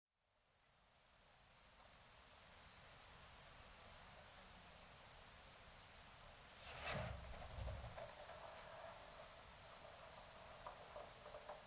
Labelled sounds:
White-rumped Swift (Apus caffer)
- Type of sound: begging call, wings
- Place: Córdoba (near Santa María de Trassierra), Córdoba, Andalucía, Spain
- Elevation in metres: 360
- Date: 2021-08-06